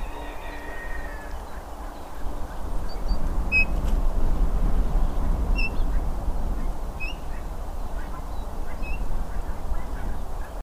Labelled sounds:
Black-winged Kite (Elanus caeruleus)